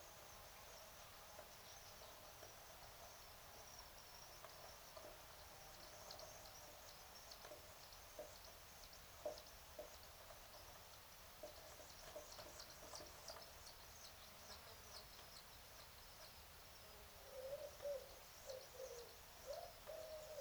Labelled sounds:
White-rumped Swift (Apus caffer)
- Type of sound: begging call